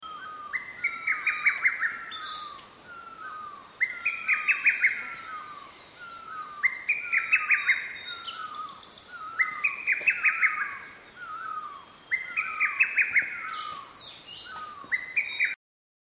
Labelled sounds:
Lesser Cuckoo (Cuculus poliocephalus)
- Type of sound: call
- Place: Sarahan, Shimla, Himachal Pradesh, India
- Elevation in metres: 2200
- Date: 2012-06-03 09:00